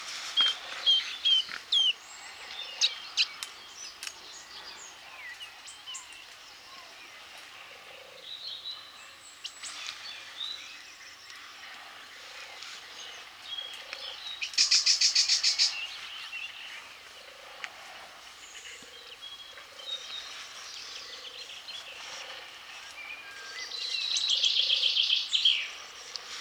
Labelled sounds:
Wood Warbler (Phylloscopus sibilatrix)
- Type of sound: call
- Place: Rogliano, Haute-Corse, Corse, France
- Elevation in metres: 0
- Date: 2023-05-06 09:00